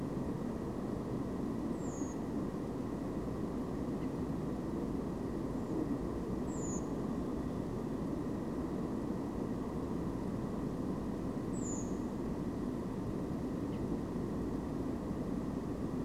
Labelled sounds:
Redwing (Turdus iliacus)
- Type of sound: nocturnal flight call
- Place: Cimetière du Père Lachaise, France
- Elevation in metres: 90
- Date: 2024-03-17 02:39
- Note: 'gak' calls (under the 3 classic calls)